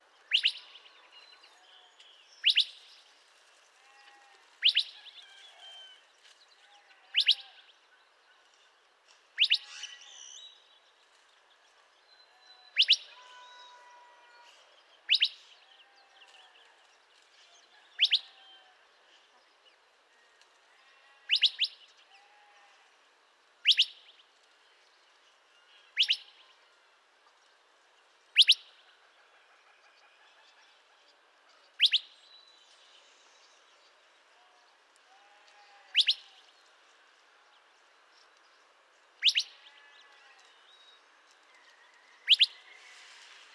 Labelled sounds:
Curve-billed Thrasher (Toxostoma curvirostre)
- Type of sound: call
- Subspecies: curvirostre
- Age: adult
- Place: Iztapalapa (near Ciudad de México), Ciudad de México, Mexico
- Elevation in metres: 2200
- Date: 2023-07-21 10:07